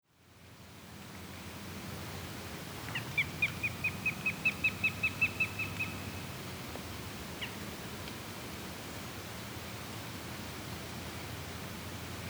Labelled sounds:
Northern Goshawk (Accipiter gentilis)
- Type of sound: call
- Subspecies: gentilis
- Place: Naturpark Stromberg-Heuchelberg, Baden-Württemberg, Germany
- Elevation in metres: 280
- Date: 2015-10-11
- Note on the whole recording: Morning in deciduous forest